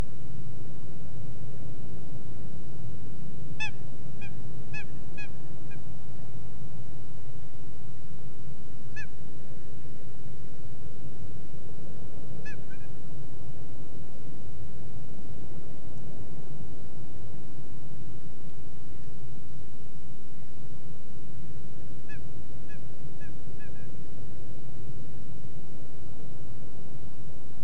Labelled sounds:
Eurasian Coot (Fulica atra)
- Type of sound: nocturnal flight call
- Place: Tacumshane, Wexford, County Wexford, Ireland
- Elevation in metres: 0
- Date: 2022-04-17 02:00